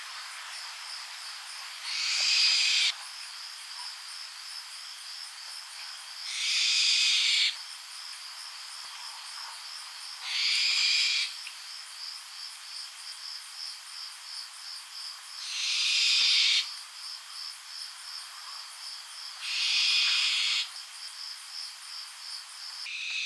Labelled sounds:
Western Barn Owl (Tyto alba)
- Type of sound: begging call, call
- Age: juvenile
- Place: Lansargues, Hérault, Occitanie, France
- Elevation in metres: 0
- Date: 2017-07-25 22:00